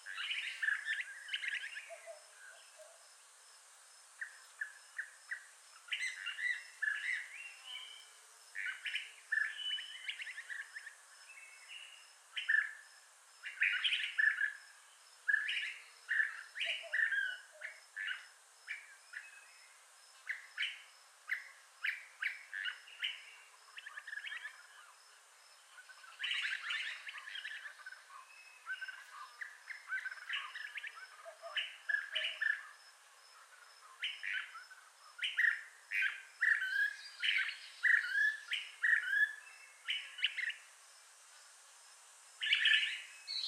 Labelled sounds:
Brown-crested Flycatcher (Myiarchus tyrannulus)